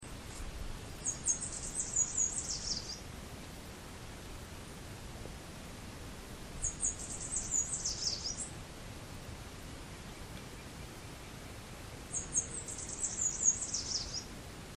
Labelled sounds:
Bananaquit (Coereba flaveola)
- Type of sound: song
- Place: PARNA da Lagoa do Peixe, Tavares, Rio Grande do Sul, Brazil
- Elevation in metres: 0
- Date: 2011-09-21 08:00